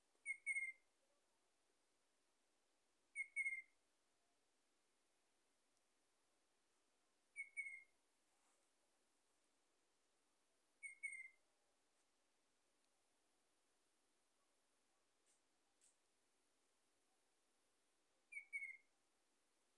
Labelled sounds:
Equatorial Antpitta (Grallaria saturata)
- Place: El Guayabo (Neira, Caldas), Colombia
- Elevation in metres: 3400
- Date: 2024-02-29 09:52